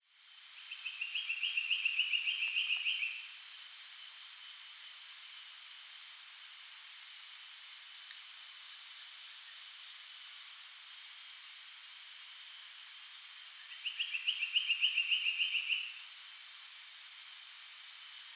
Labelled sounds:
Large Woodshrike (Tephrodornis virgatus)
- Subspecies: fretensis
- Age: adult
- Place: Panti Bird Sanctuary, Johor, Malaysia
- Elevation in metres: 10
- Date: 2022-05-15 10:00